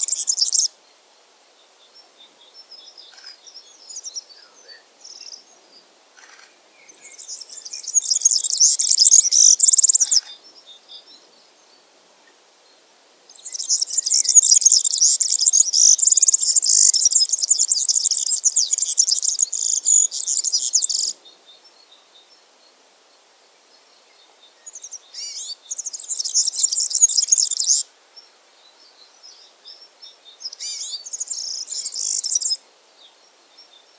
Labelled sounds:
European Serin (Serinus serinus)
- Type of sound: song